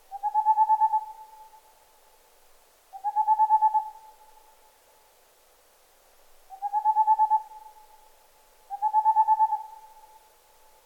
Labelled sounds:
Boreal Owl (Aegolius funereus)
- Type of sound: song